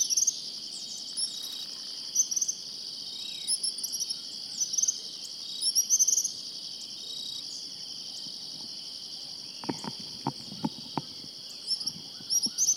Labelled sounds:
Tropical Kingbird (Tyrannus melancholicus)
- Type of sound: song